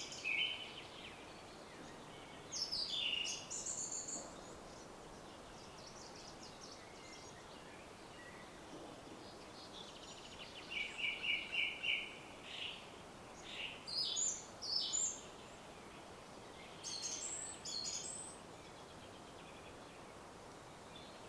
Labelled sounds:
Song Thrush (Turdus philomelos)
- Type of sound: song